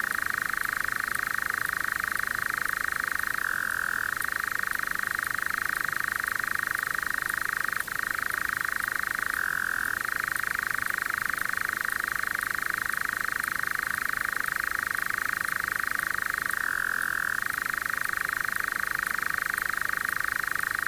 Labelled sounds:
European Nightjar (Caprimulgus europaeus)
- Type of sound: song